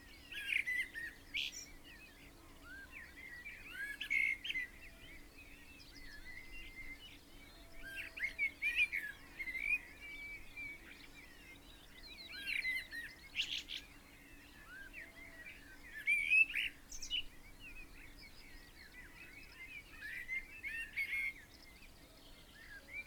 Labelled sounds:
Common Blackbird (Turdus merula)